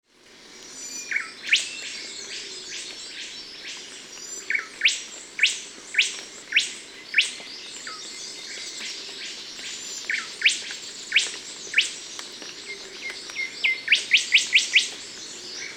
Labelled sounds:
Regent Whistler (Pachycephala schlegelii)
- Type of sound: song
- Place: Arfak Mountains, Vogelkop, Papua, Indonesia
- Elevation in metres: 1400
- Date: 2014-12-25 05:47